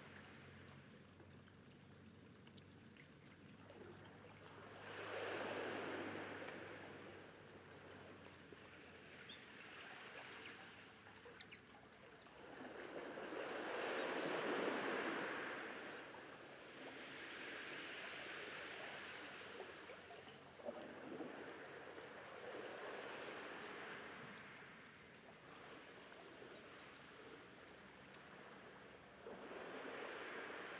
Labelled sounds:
Black Guillemot (Cepphus grylle)